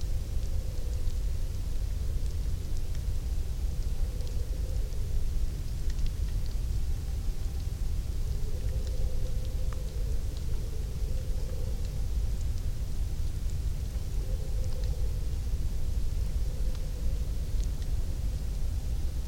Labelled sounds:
Ural Owl (Strix uralensis)
- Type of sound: song